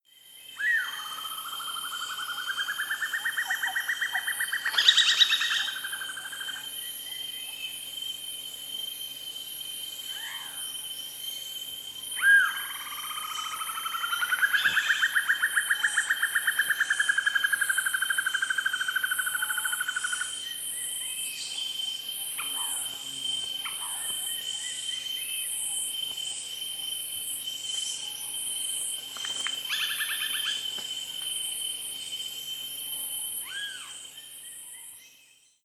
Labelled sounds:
Banded Broadbill (Eurylaimus javanicus)
- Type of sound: call, song
- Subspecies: pallidus
- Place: Taman Negara National Park, Malaysia
- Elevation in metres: 110
- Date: 1988-02-28 10:00